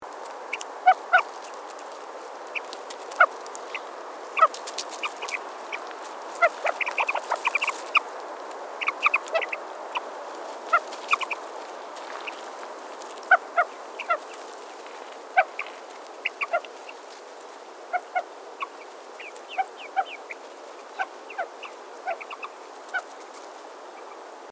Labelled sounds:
White-tailed Ptarmigan (Lagopus leucura)
- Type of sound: call
- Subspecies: altipetens
- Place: Challenger Point, Saguache Co., Colorado, United States
- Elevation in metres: 4000
- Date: 2008-08-14 09:30
- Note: calls from a female bird with four half-grown young; low pitched calls are from the female, high-pitched piping calls from the young